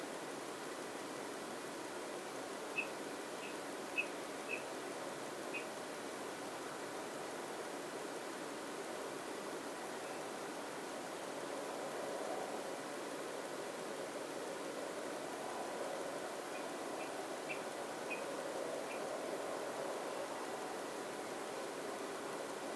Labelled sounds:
Water Rail (Rallus aquaticus)
- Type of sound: flight call
- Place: Uppsala, Uppsala, Uppsala län, Sweden
- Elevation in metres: 30
- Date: 2022-03-25 01:50
- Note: I think this should be Water rail, Rallus aquaticus but am not completely sure